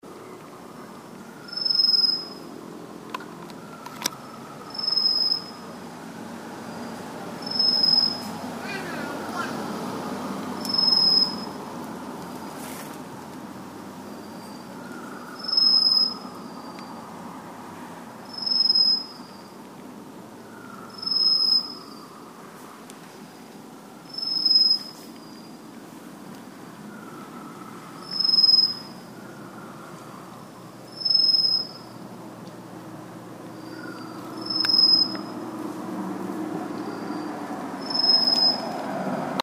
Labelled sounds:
Rufous-faced Warbler (Abroscopus albogularis)
- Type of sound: Song
- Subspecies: fulvifacies
- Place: Dasyueshan trail near 15k, Taiwan
- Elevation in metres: 1100
- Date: 2010-05-16 11:24
- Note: Singing in the bambo forest